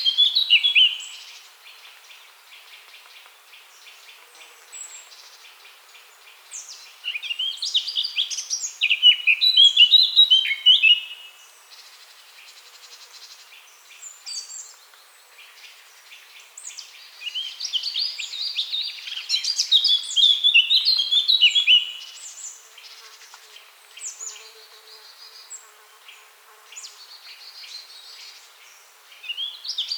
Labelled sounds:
Eurasian Blackcap (Sylvia atricapilla)
- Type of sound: song